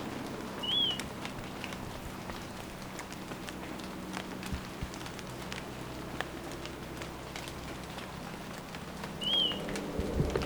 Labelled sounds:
Ochre-fronted Antpitta (Grallaricula ochraceifrons)
- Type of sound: call
- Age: adult
- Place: Trocha Mono, Reserva Abra Patricia-Alto Nieva, Amazonas, Peru
- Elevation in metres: 2300
- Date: 2022-11-15 05:30